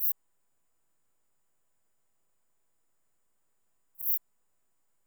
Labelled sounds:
Hidden Marbled Bush-cricket (Eupholidoptera latens)
- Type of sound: calling song
- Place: Crete, Chania, 0.5 km N of Elos, 16VI2019loc4, Greece
- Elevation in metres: 480
- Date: 2019-06-30 02:10